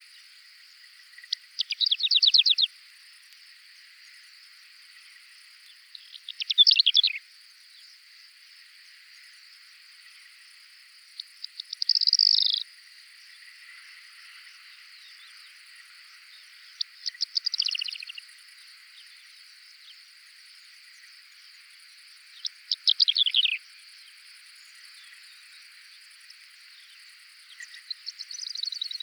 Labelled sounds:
Greater Short-toed Lark (Calandrella brachydactyla)
- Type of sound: song
- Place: Orbetello, Provincia di Grosseto, Toscana, Italy
- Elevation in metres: 0
- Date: 2014-06-04 19:00